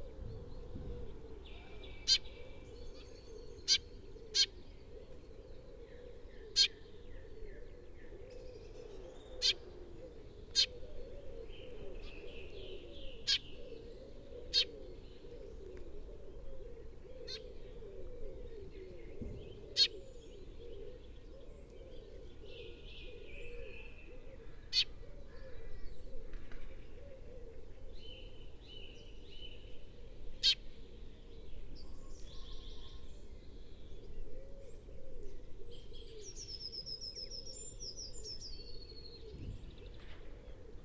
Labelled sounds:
Eurasian Tree Sparrow (Passer montanus)
- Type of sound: call